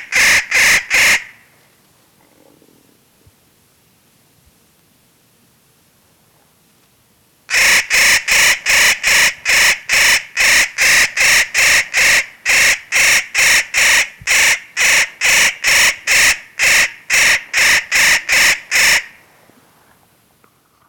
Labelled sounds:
Spotted Nutcracker (Nucifraga caryocatactes)
- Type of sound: call